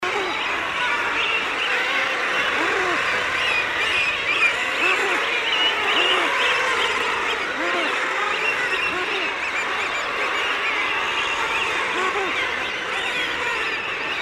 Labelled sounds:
Common Murre (Uria aalge)
- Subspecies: aalge
- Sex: male
- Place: Lunga, Treshnish Isles, United Kingdom
- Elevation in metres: 20
- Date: 2015-07-03 22:00
- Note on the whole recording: Some 6000 Guillemots are present on the colony during the breeding season. This recording, against the background noise of the colony, is the call an adult male guillemot made to its chick encouraging it to jump to the sea below. At 45 secs comes the reaction from the adult to the chick actually jumping. The chicks jump from the colony ledges when about one third the size of the adults. To avoid preditors (gulls, skuas etc) this event starts in the halflight of dusk